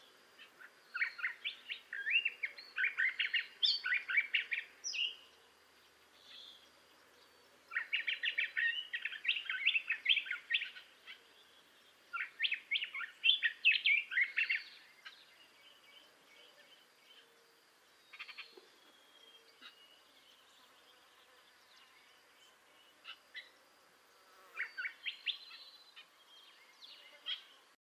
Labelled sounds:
Curve-billed Thrasher (Toxostoma curvirostre)
- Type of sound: song